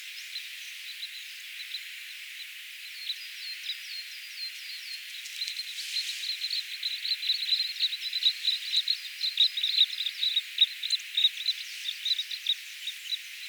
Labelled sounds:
Red Crossbill (Loxia curvirostra)
- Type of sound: call
- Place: Baikal Ringing Station, Tankhoy, Irkutsk, Russian Federation
- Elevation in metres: 440
- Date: 2018-05-23 08:50